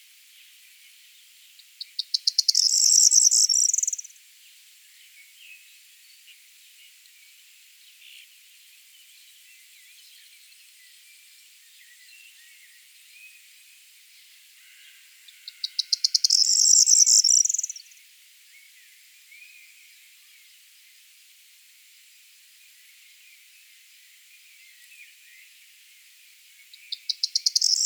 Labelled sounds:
Corn Bunting (Emberiza calandra)
- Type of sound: song
- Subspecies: calandra
- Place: Shalikiantkari, Mtskheta-Mtianeti, Georgia
- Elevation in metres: 850
- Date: 2019-06-01 16:00